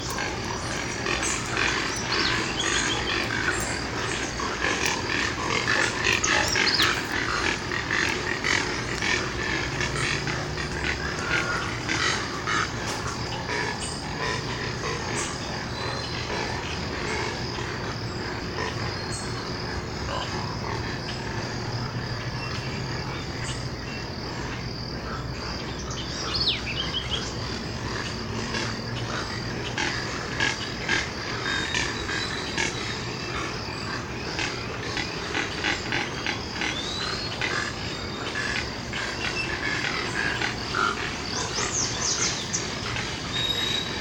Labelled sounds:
Neotropic Cormorant (Nannopterum brasilianum)
- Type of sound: song
- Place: Costa del Este, near Panama City, Panama
- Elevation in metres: 0
- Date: 2020-05-30 07:30